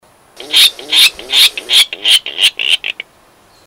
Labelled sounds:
Virginia Rail (Rallus limicola)
- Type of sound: call
- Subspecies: limicola
- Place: Standifer Gap Marsh, Chattanooga, Tennessee, United States
- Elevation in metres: 200
- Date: 2013-05-26 11:30
- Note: Unseen bird in tall reeds